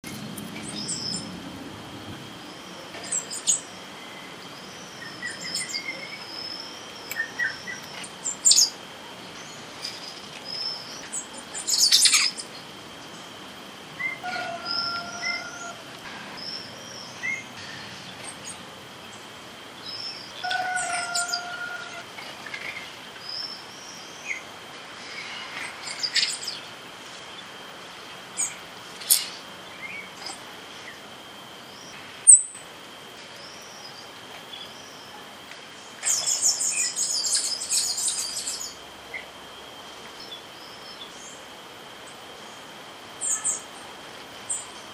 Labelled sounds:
Blue Dacnis (Dacnis cayana)
- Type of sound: song
- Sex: female, male
- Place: Goiânia -GO. Alta Floresta Eventos - Av. Samambaia Campus UFGO., Brazil
- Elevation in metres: 800
- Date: 2018-08-16 15:40